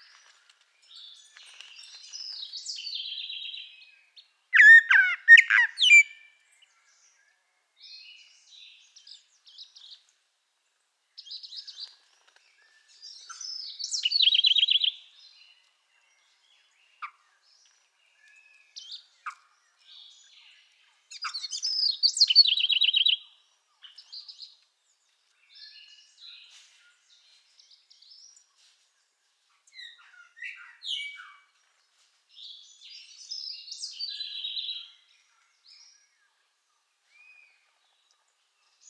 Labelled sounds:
House Wren (Troglodytes aedon)
- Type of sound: song